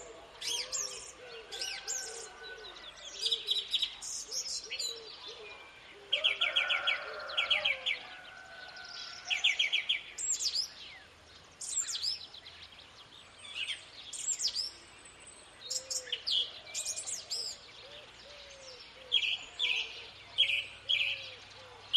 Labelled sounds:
Song Thrush (Turdus philomelos)
- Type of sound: song